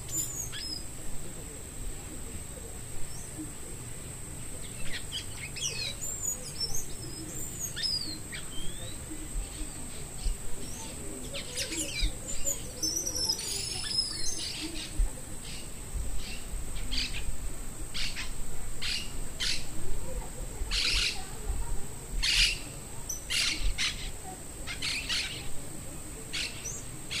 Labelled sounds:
Sayaca Tanager (Thraupis sayaca)
- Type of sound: song